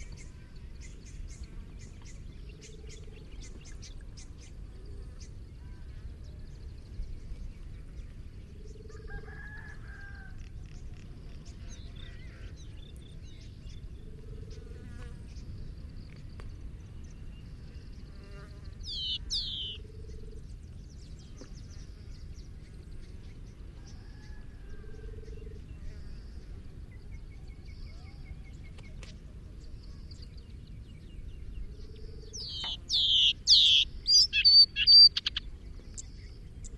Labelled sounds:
Littoral Rock Thrush (Monticola imerina)
- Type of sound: song